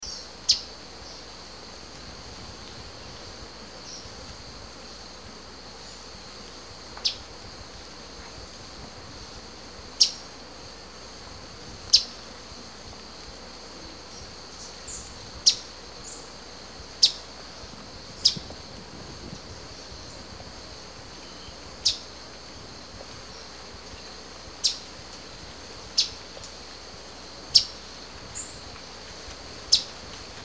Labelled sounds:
Chestnut-sided Warbler (Setophaga pensylvanica)
- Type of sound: call
- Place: Highway to Wilson Botanical Garden, Las Cruces, Puntaneras, Costa Rica
- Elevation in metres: 1000
- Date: 1993-11-25